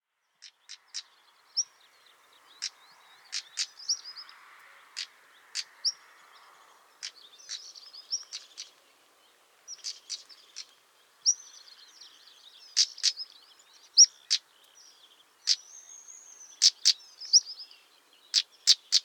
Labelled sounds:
European Stonechat (Saxicola rubicola)
- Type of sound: call
- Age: adult, juvenile
- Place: Uddel, Apeldoorn, Gelderland, Netherlands
- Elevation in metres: 50
- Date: 2021-05-17 21:09
- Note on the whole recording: Both adult and juvenile birds calling